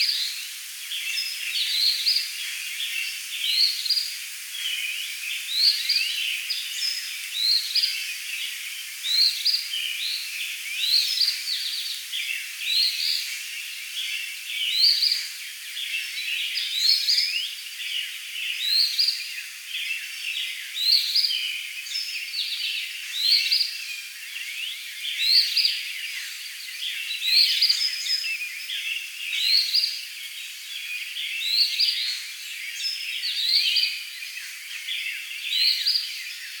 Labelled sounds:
Eastern Phoebe (Sayornis phoebe)
- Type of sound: song
- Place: Hendrix Habitat - Fairview, Williamson County, Tennessee, United States
- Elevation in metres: 260
- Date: 2020-05-27 05:00
- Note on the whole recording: Recorded with AudioMoth 1.1.0